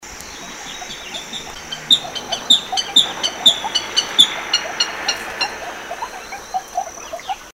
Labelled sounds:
Amerikapurpurhøne (Porphyrio martinicus)
- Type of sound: call
- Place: CATIE campus, Turrialba, Costa Rica
- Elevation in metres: 600
- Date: 2014-01-08 15:30